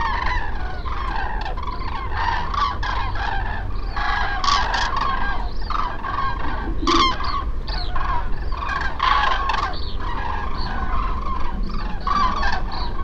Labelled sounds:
Common Crane (Grus grus)